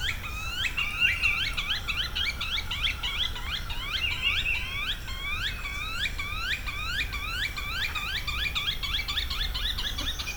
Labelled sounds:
Northern Barred Woodcreeper (Dendrocolaptes sanctithomae)
- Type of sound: song